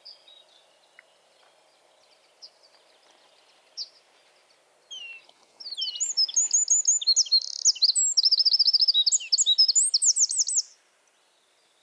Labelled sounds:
Eurasian Wren (Troglodytes troglodytes)
- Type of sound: song